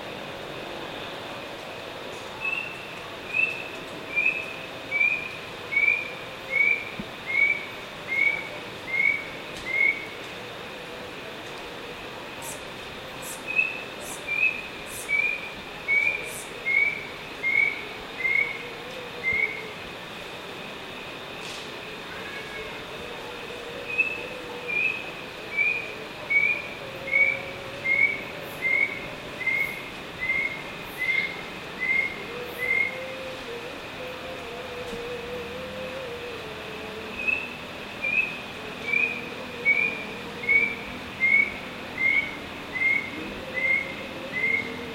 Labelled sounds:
Rusty-breasted Cuckoo (Cacomantis sepulcralis)
- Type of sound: song